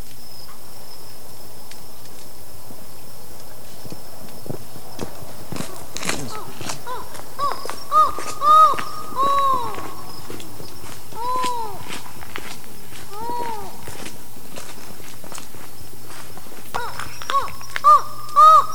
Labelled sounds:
Collared Forest Falcon (Micrastur semitorquatus)
- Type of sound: song